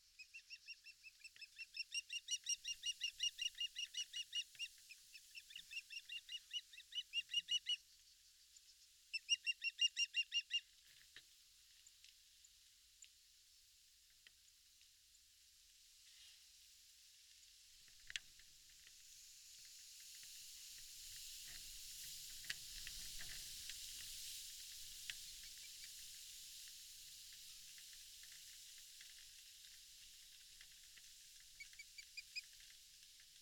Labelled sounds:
Western Osprey (Pandion haliaetus)
- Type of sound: call
- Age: adult
- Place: Cerca de Maviri, Ahome, Sinaloa, Mexico
- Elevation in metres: 0
- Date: 2020-01-14 11:00
- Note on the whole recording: two adult birds on a nest